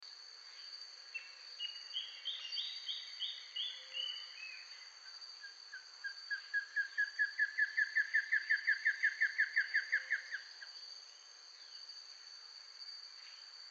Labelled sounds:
Olivaceous Woodcreeper (Sittasomus griseicapillus)
- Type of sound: dawn song
- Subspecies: viridis
- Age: adult
- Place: RN Chuchini, Beni Department, Bolivia
- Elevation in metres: 150
- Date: 2021-11-10 05:37